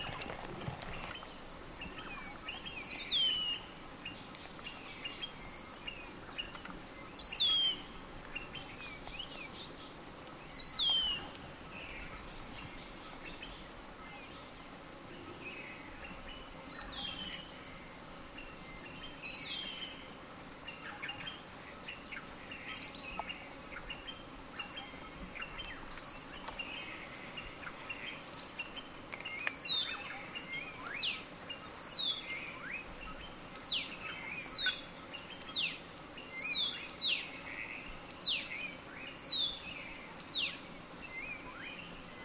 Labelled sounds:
Mountain Wagtail (Motacilla clara)
- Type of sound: song
- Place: Port Alfred, Western District, Eastern Cape, South Africa
- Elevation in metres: 130
- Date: 2016-08-27 09:30
- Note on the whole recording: Bird seen foraging and singing on the river bank in the early morning